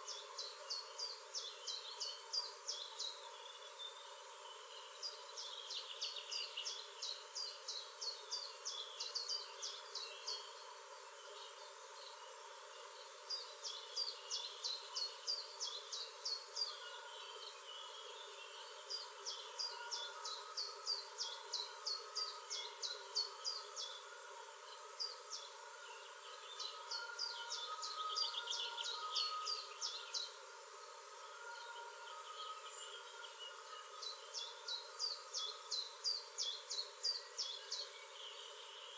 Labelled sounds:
Common Chiffchaff (Phylloscopus collybita)
- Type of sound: song